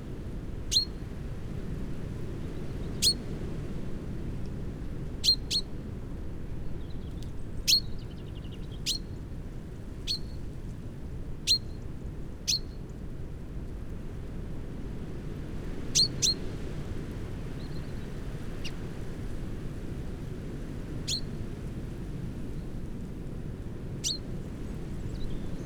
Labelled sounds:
Common Chaffinch (Fringilla coelebs)
- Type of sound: call